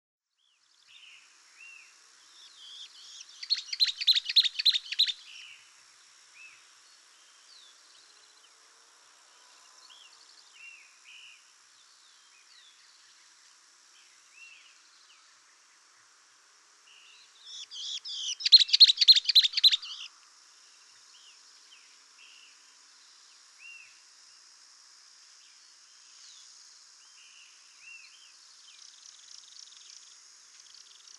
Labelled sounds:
Des Murs's Wiretail (Sylviorthorhynchus desmurii)
- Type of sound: song
- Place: Termas de Chillan, VIII Región, Chile
- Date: 2018-12-02 10:00